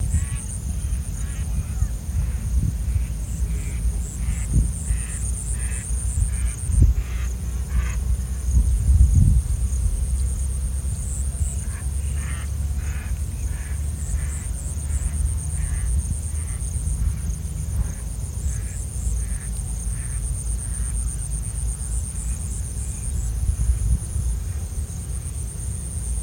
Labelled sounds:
Indian Spot-billed Duck (Anas poecilorhyncha)
- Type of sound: call
- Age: adult
- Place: Chennai, Kanchipuram, Tamil Nadu, India
- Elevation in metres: 0
- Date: 2019-10-20 09:00